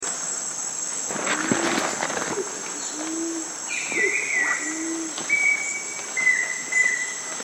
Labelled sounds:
Scaled Pigeon (Patagioenas speciosa)
- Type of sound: song
- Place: Limbo Hunt Club Plot, Pipeline Road (Camino del Oleoducto); Colon Province, Republic of Panama, Panama
- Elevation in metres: 140
- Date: 2012-08-07 08:00